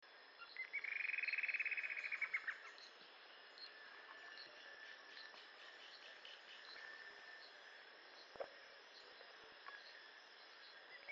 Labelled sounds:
Black-capped Antwren (Herpsilochmus atricapillus)
- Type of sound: song
- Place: Refugio Volcanes, Samaipata, Florida, Santa Cruz Department, Bolivia
- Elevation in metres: 1000
- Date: 2021-11-23 07:23